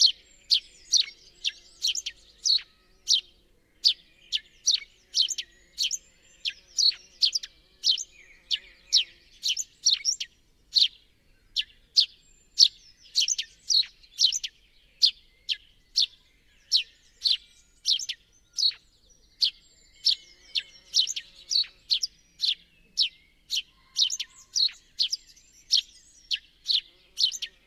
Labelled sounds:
Eurasian Tree Sparrow (Passer montanus)
- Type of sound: call